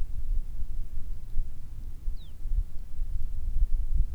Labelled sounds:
Snow Bunting (Plectrophenax nivalis)
- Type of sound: call
- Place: Heylor, Shetland Islands, Scotland, United Kingdom
- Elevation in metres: 440
- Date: 2023-02-18 10:00